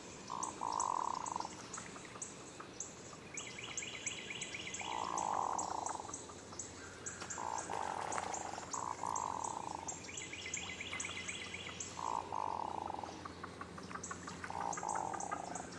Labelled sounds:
Hooded Merganser (Lophodytes cucullatus)
- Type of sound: call